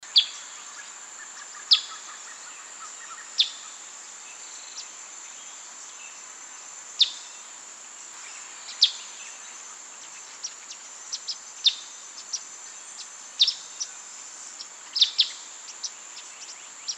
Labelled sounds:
Black-headed Bulbul (Brachypodius melanocephalos)
- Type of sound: call
- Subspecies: hyperemnus
- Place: North Siberut, Kepulauan Mentawai, West Sumatra, Indonesia
- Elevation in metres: 50
- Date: 2019-08-24 08:20